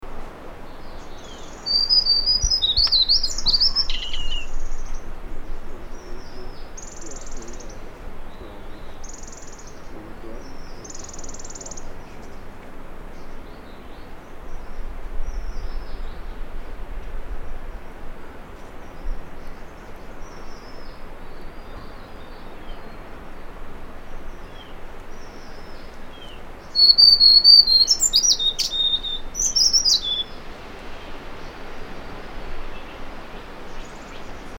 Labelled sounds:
Himalayan Shortwing (Brachypteryx cruralis)
- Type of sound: song, immature male? song
- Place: India Eaglenest Wildlife Sanctuary, Arunachal Pradesh, India
- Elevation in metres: 2800
- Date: 2012-04-22 11:50